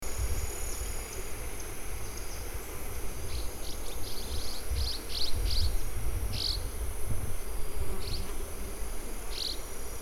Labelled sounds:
Southern Rough-winged Swallow (Stelgidopteryx ruficollis)
- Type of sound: song
- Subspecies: ruficollis
- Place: Forestal Belga (Cruce Caballero), San Pedro, Misiones, Argentina
- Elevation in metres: 420
- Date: 2019-10-11 10:00
- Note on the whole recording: BLL515-29 "AVES ARGENTINAS/AOP Inventario Fauna"